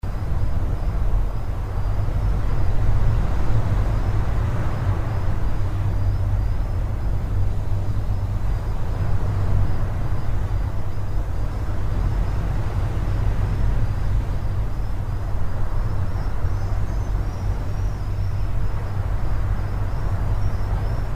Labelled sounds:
White-rumped Swift (Apus caffer)
- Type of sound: begging call, call
- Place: zona de playa, algeciras, cádiz, andalucía, Spain
- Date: 2016-07-24